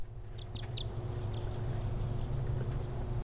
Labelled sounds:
Red Crossbill (Loxia curvirostra)
- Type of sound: call
- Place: Neihart, Cascade County, Montana, United States
- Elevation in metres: 1700
- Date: 2016-03-26 08:41